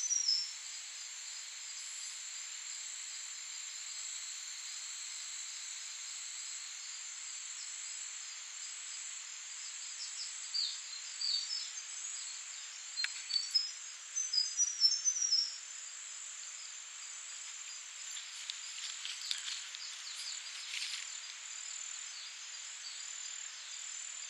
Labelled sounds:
Grey Fantail (Rhipidura albiscapa)
- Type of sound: song